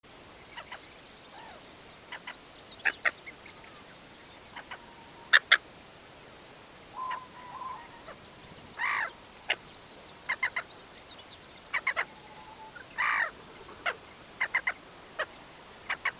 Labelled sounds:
Black-headed Gull (Chroicocephalus ridibundus)
- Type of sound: flight call
- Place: Khasanskiy rayon, Primorskiy kray, Russian Federation
- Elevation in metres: 0
- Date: 2015-05-08 04:00